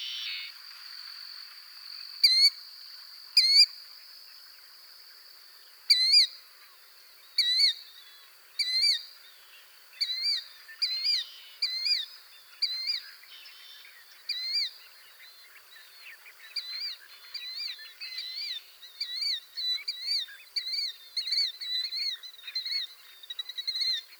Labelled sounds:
Killdeer (Charadrius vociferus)
- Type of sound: flight call